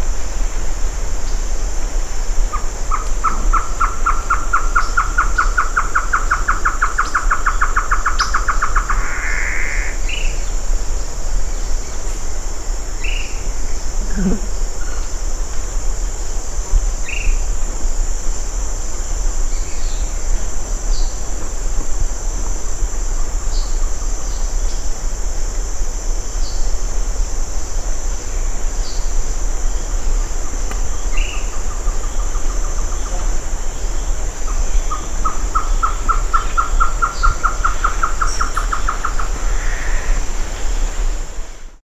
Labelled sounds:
Great Antshrike (Taraba major)
- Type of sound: song